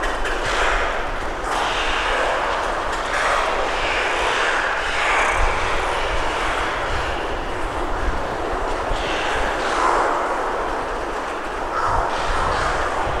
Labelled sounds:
Oilbird (Steatornis caripensis)
- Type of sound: call, song
- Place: Acampamento base do Monte Roraima, Venezuela
- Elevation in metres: 1900
- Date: 2017-02-04 07:00